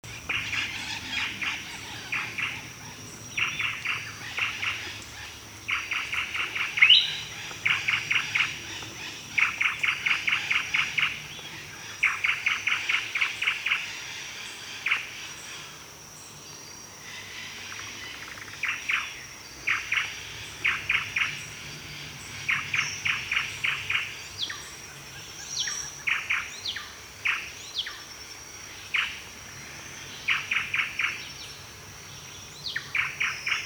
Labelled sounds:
Blue-backed Manakin (Chiroxiphia pareola)
- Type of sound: call
- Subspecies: pareola
- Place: Mata do Crasto, Município de Santa Luzia do Itanhy, Sergipe, Brazil
- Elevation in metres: 0
- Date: 2001-11-10 06:14
- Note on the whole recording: lowland humid forest